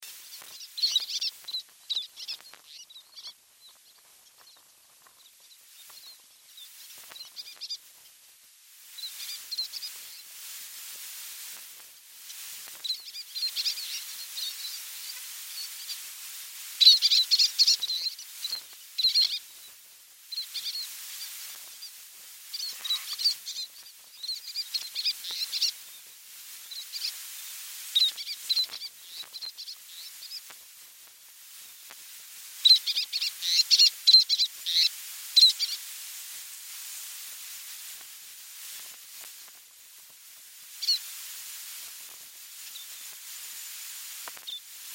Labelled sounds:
Least Tern (Sternula antillarum)
- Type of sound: call, flight call
- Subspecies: antillarum
- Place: West End, Jones Beach State Park, New York, United States
- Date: 2014-08-19 17:15
- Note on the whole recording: A few terns flying near the roped-off area for Least Tern and Piping Plover nests